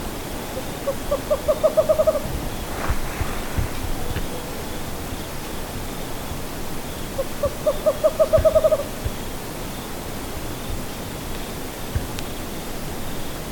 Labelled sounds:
Western Screech Owl (Megascops kennicottii)
- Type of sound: call
- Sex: male
- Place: Big Dalton Canyon, Glendora, Los Angeles County, California, United States
- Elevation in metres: 380
- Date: 2018-01-20 18:38
- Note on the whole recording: Natural vocalizations from the northwestern side of the canyon. The bird was calling from coast live oaks. Equipment: Sony PCM-M10 recorder and a Sennheiser ME67 microphone. Edits: trimmed and normalized to -3 dB